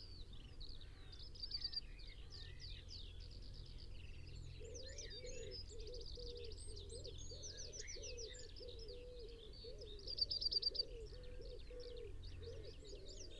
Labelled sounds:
Yellowhammer (Emberiza citrinella)
- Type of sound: call